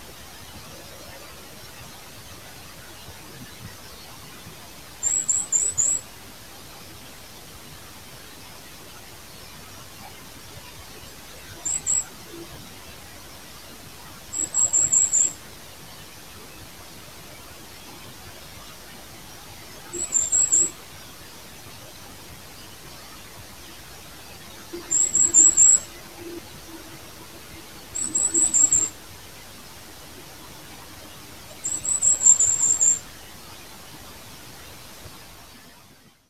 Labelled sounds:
Goldcrest (Regulus regulus)
- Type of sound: call